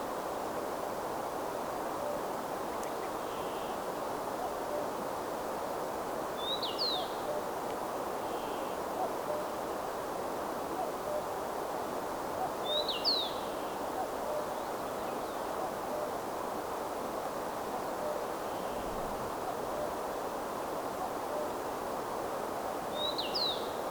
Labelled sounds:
Common Rosefinch (Carpodacus erythrinus)
- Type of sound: song